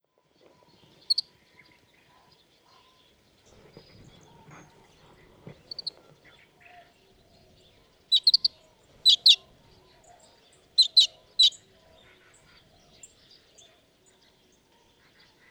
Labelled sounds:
Grey-capped Greenfinch (Chloris sinica)
- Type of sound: call
- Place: Muraviovka Park, Russian Federation
- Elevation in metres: 120
- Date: 2016-05-03 05:30
- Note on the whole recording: several cuts